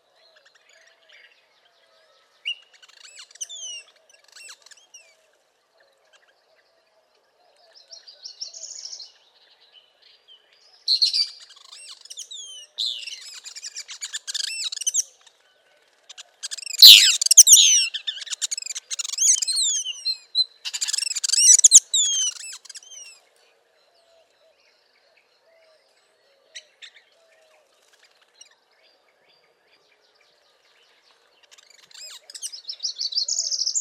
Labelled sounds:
Rose-throated Becard (Pachyramphus aglaiae)
- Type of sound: call